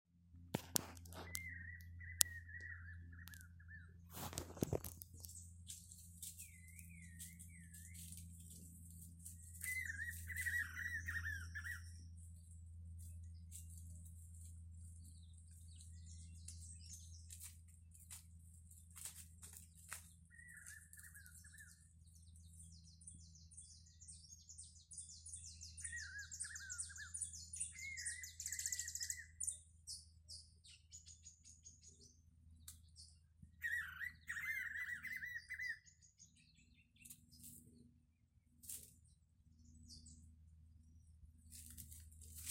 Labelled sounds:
Caatinga Puffbird (Nystalus maculatus)
- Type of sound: duet
- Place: Cuiabá, Mato Grosso, Brazil
- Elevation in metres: 240
- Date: 2023-01-15 11:30